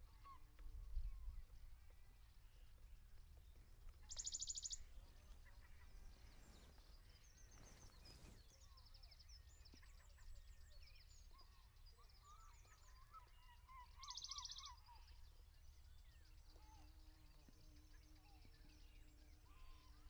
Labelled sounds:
Western Bonelli's Warbler (Phylloscopus bonelli)
- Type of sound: song